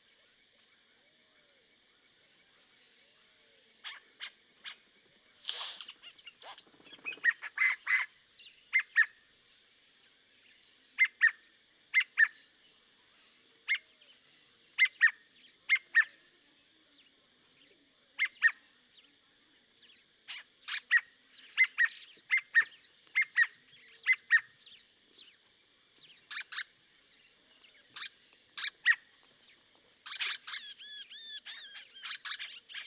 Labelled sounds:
Yellow-rumped Cacique (Cacicus cela)